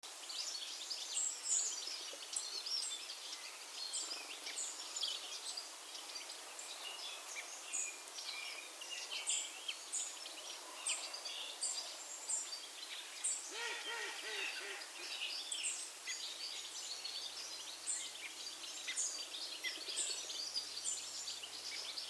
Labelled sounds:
Redwing (Turdus iliacus)
- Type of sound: call
- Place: charca de las doblas, sanlúcar la mayor, sevilla, andalucía, Spain
- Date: 2015-12-12